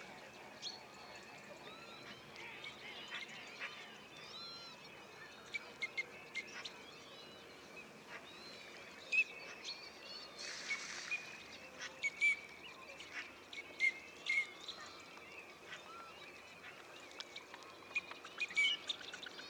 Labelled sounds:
Eurasian Teal (Anas crecca)